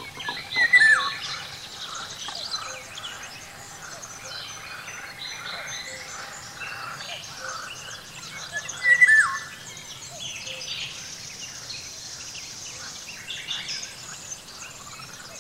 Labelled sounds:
Eurasian Golden Oriole (Oriolus oriolus)
- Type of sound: song